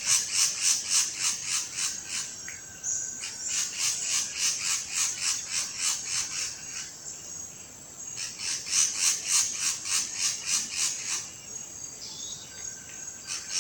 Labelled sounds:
Red-throated Ant Tanager (Habia fuscicauda)
- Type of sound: call